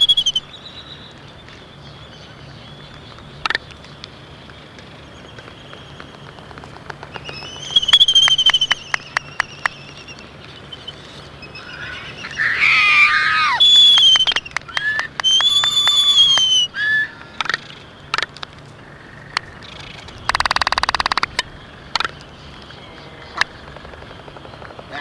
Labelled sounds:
Laysan Albatross (Phoebastria immutabilis)